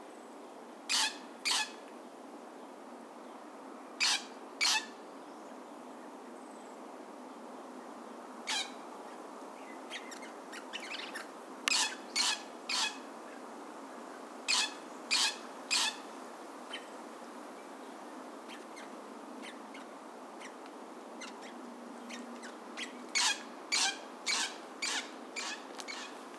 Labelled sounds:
Crimson Rosella (Platycercus elegans)
- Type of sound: call, song
- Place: Australian National Botanic Gardens (near Acton), Australian Capital Territory, Australia
- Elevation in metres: 600
- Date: 2023-09-30 16:00